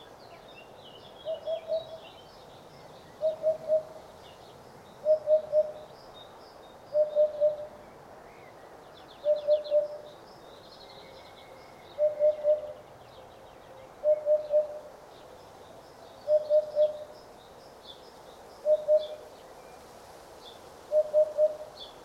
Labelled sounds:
Eurasian Hoopoe (Upupa epops)
- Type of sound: song